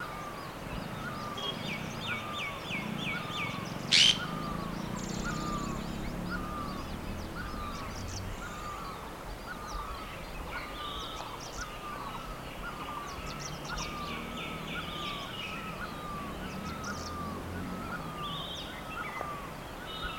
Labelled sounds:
Slaty-headed Parakeet (Psittacula himalayana)
- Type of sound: flight call
- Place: Kheri Mansingh, Dehradun, Uttarakhand, India
- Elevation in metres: 800
- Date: 2019-04-15 09:00